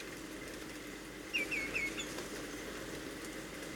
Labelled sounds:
Common Greenshank (Tringa nebularia)
- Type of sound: nocturnal flight call
- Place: Plaça Vila VNG - Catalunya, Spain
- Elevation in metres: 20
- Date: 2020-04-21 00:37